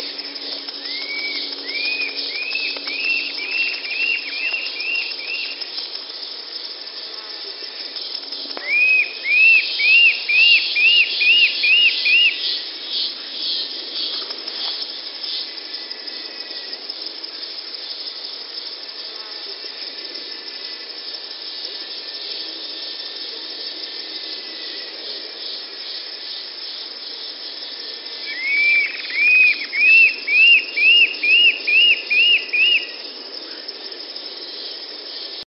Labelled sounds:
Tufted Antshrike (Mackenziaena severa)